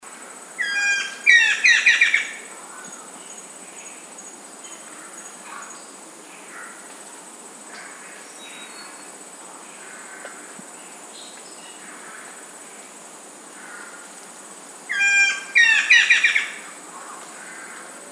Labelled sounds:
Hook-billed Kingfisher (Melidora macrorrhina)
- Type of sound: song
- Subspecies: macrorrhina
- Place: Elevala River, Western Province, Papua New Guinea
- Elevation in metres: 30
- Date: 2007-06-15 15:57